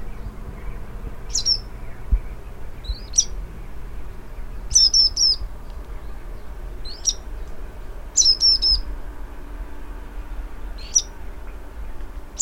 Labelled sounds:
Ochraceous-breasted Flycatcher (Nephelomyias ochraceiventris)
- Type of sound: dawn song